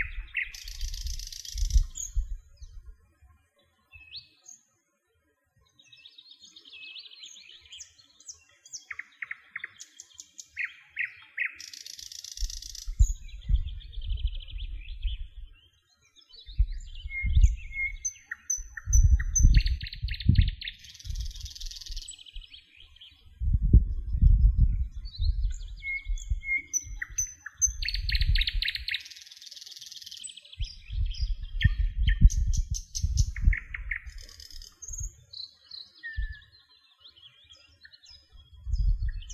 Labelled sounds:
Thrush Nightingale (Luscinia luscinia)
- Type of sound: song